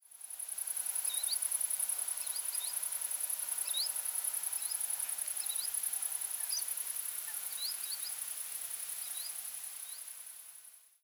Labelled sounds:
Green Sandpiper (Tringa ochropus)
- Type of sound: call
- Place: Polder Blokland, Montfoort, Utrecht, Netherlands
- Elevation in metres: 0
- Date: 2022-08-23 20:15
- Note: Ruis iets verwijderd, high-pass filter toegepast, iets versterkt